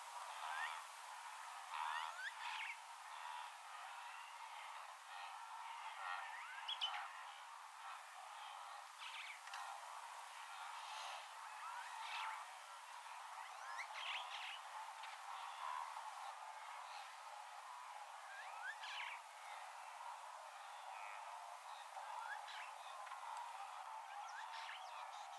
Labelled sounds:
Rüppell's Starling (Lamprotornis purpuroptera)
- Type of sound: call
- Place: Bariadi, Shinyanga Region, Tanzania
- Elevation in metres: 1600
- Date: 2018-06-11 11:30
- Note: This species was noted in the area at the time of recording